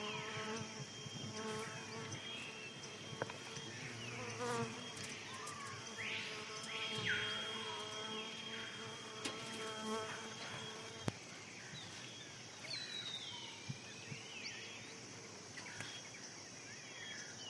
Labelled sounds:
Black-faced Hawk (Leucopternis melanops)
- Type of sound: call